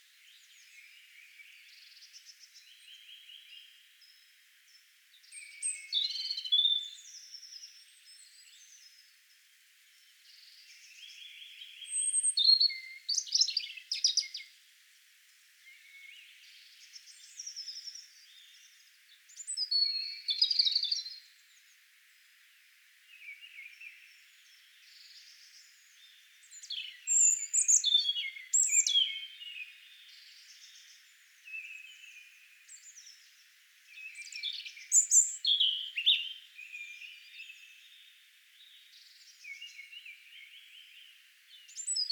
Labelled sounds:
European Robin (Erithacus rubecula)
- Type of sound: song